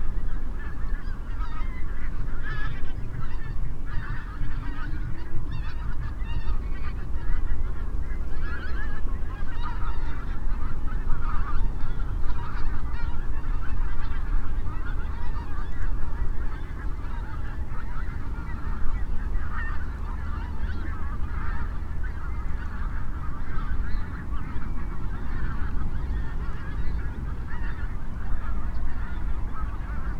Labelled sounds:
Pink-footed Goose (Anser brachyrhynchus)